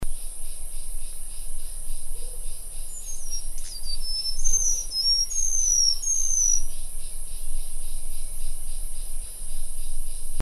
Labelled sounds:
Rufous-browed Flycatcher (Anthipes solitaris)
- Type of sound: song
- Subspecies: malayana
- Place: Fraser's Hill, Pahang, Malaysia
- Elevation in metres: 1150
- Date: 2011-06-12 07:00